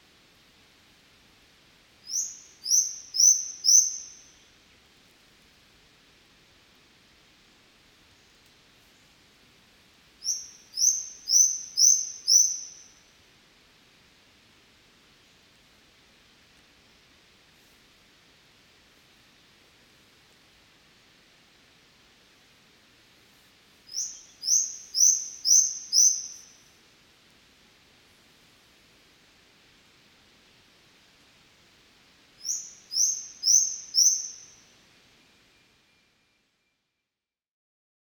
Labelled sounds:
Rufous Scrubbird (Atrichornis rufescens)
- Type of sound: song